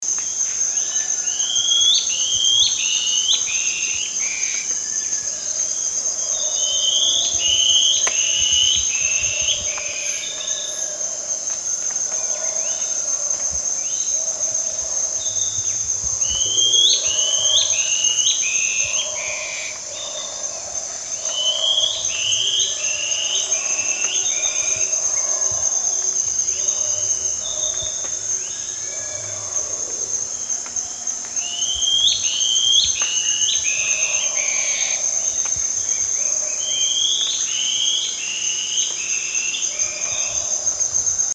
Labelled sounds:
White-throated Antbird (Oneillornis salvini)
- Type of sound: song
- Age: adult
- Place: Careiro, Amazonas, Brazil
- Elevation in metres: 20
- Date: 2020-07-10 06:30